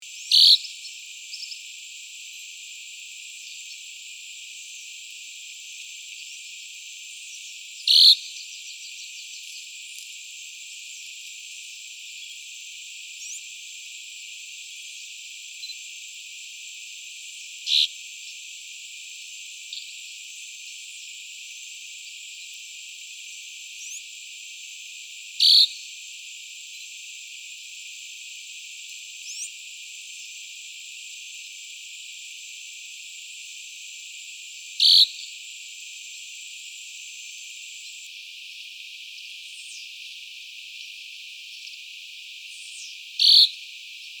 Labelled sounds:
Mottle-backed Elaenia (Elaenia gigas)
- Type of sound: song?
- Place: Parque Nacional Podocarpus, sector Rio Bombuscaro, Zamora-Chinchipe, Ecuador
- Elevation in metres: 1000
- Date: 2007-12-21 16:30